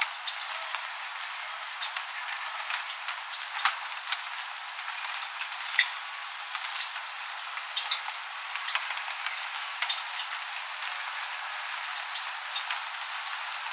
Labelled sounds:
Common Blackbird (Turdus merula)
- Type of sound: song